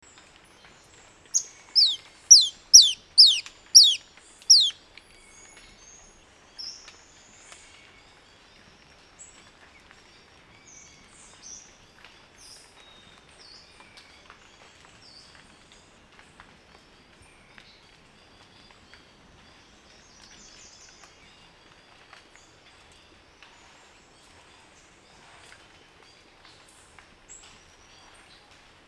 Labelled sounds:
Tawny-breasted Myiobius (Myiobius villosus)
- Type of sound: song
- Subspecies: villosus
- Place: Milpe, Pichincha, Ecuador
- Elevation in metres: 1200
- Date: 2013-02-18 10:30
- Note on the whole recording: natural vocalization; song from a single bird perched low in the understory of dense foothill forest. The bird was loosely associated with a mixed species flock